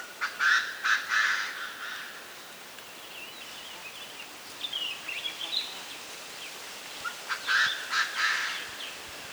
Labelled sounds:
Chinese Francolin (Francolinus pintadeanus)
- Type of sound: song
- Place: Ban Mai, Khon Buri District, Nakhon Ratchasima, Thailand
- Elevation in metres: 280
- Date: 2014-03-11 09:30